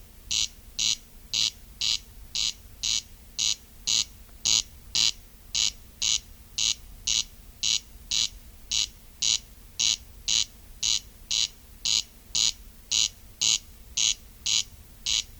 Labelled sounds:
Corn Crake (Crex crex)
- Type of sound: song